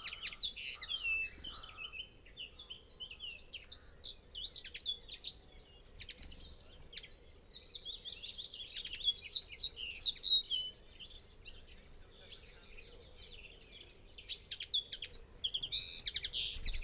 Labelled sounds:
Common Linnet (Linaria cannabina)
- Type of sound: song